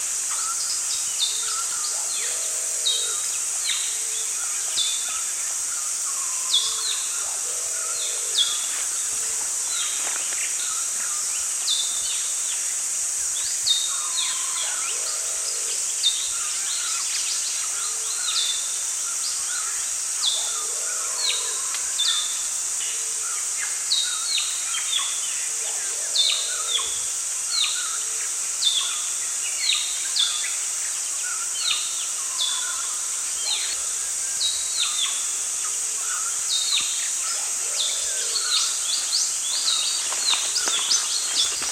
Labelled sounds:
White-faced Starling (Sturnornis albofrontatus)
- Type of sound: call
- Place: Martin's Lodge area, Sri Lanka
- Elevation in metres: 440
- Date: 2007-03-07 09:00
- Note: Two birds high in canopy, at forest edge next to open field near entrance gate